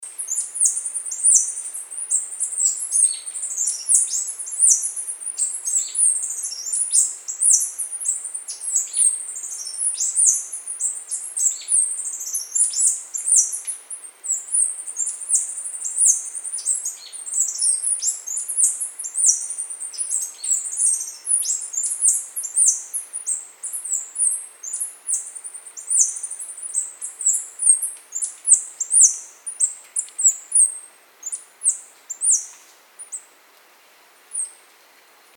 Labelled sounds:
Sierra Nevada Brushfinch (Arremon basilicus)
- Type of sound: song
- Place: RNA El Dorado, Sierra de Santa Marta, Magdalena, Colombia
- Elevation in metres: 1850
- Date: 2007-11-03 07:17